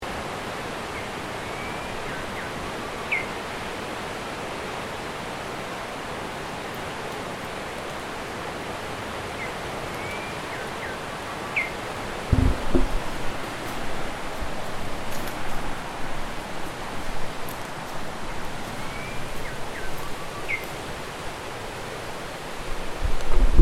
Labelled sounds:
Antioquia Wren (Thryophilus sernai)
- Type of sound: song
- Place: Liborina, Antioquia, Colombia
- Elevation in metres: 460
- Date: 2017-07-21 07:00
- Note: One male was seen foraging and singing from a exposed perch near the Cauca river at understory in forest edge. Recording distance was 15 meters